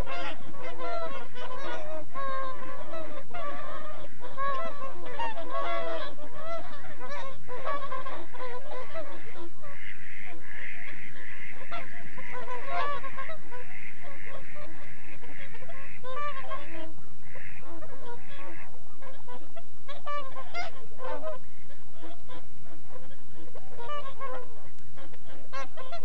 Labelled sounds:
Whooper Swan (Cygnus cygnus)
- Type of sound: nocturnal flight call